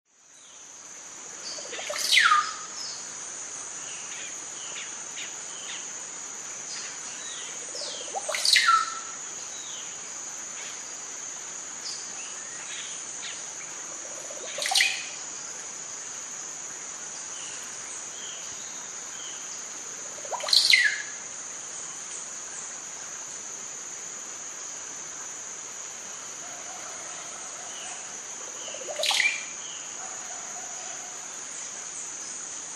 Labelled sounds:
Russet-backed Oropendola (Psarocolius angustifrons)
- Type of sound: song
- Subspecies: angustifrons
- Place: Bosque Protector Colonso, Tena, Napo, Ecuador
- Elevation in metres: 1100
- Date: 2011-12-12 11:00